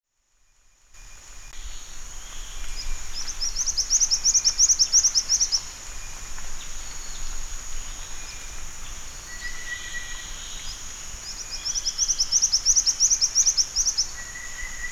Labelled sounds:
Bar-winged Flycatcher-shrike (Hemipus picatus)
- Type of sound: song
- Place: Ulu Segama, Sabah, Borneo, Malaysia
- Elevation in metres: 300